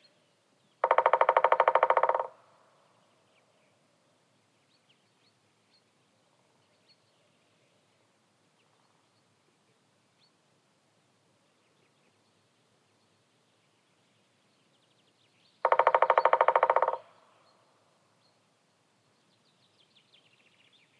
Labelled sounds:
Eurasian Three-toed Woodpecker (Picoides tridactylus)
- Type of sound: drumming